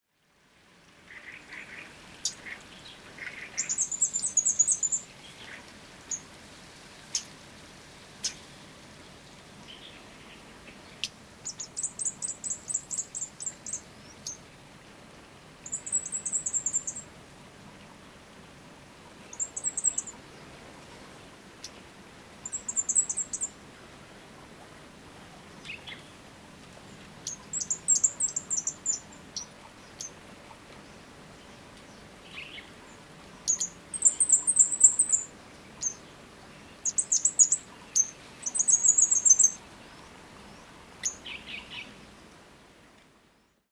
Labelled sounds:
Fire-breasted Flowerpecker (Dicaeum ignipectus)
- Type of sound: call, song
- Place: Lugu Lake, Ninglang, Yunnan, China
- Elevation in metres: 2900
- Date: 2021-07-15 08:25